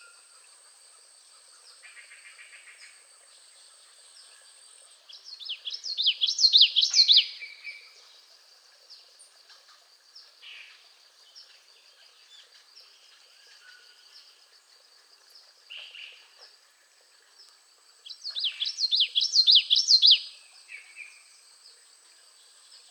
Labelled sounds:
Common Yellowthroat (Geothlypis trichas)
- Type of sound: song